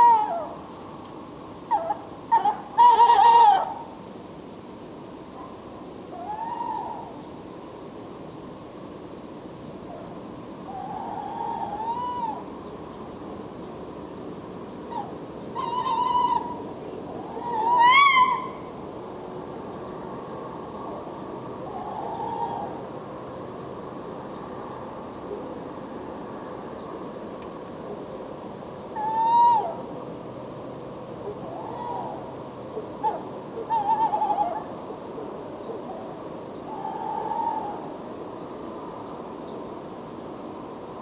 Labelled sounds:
Tawny Owl (Strix aluco)
- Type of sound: call